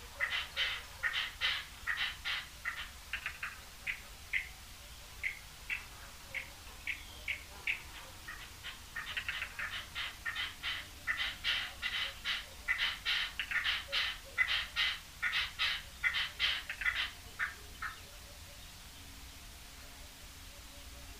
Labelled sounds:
European Roller (Coracias garrulus)
- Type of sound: call